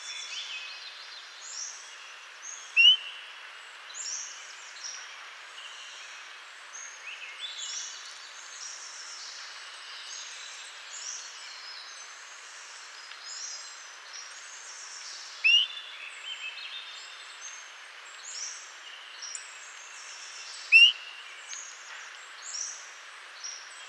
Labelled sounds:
Swainson's Thrush (Catharus ustulatus)